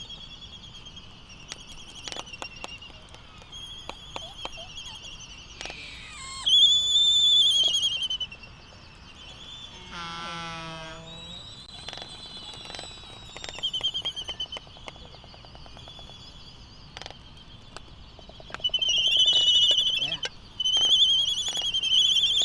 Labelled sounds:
Laysan Albatross (Phoebastria immutabilis)
- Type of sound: call